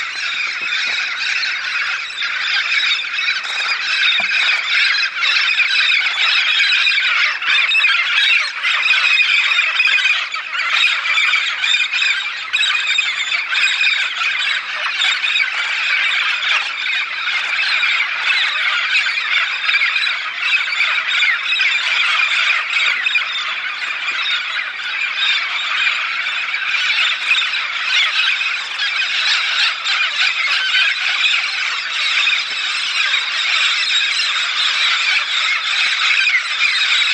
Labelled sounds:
Red-spectacled Amazon (Amazona pretrei)
- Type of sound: flight call
- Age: adult
- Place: Urupema. Pousada Rio dos Touros, Santa Catarina, Brazil
- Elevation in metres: 1400
- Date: 2022-05-12 16:54